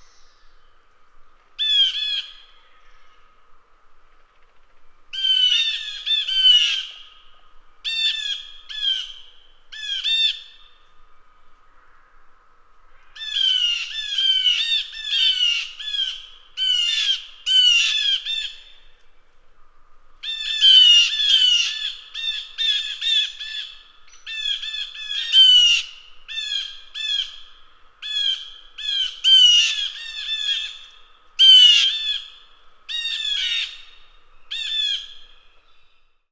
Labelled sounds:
Blue Jay (Cyanocitta cristata)
- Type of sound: call